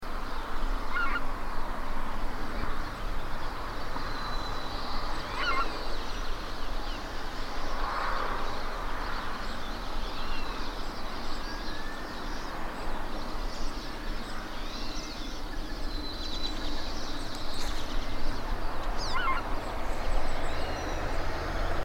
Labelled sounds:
Greater White-fronted Goose (Anser albifrons)
- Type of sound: call
- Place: Victoria Airport, North Saanich, Vancouver Island, BC, Canada
- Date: 2013-04-21 06:56
- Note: flocks in flight Recorded on a Marantz PMD661 recorder using a Sennheiser ME66 microphone